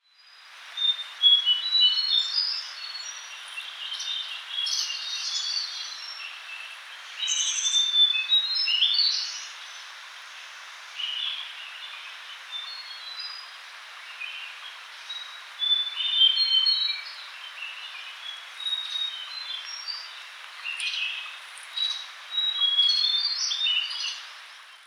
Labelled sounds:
Lesser Shortwing (Brachypteryx leucophris)
- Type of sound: song
- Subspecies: carolinae
- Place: Nam Kat Yorla Pa (waterfall road), Oudomxay, Laos
- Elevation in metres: 1000
- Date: 2023-04-01 07:30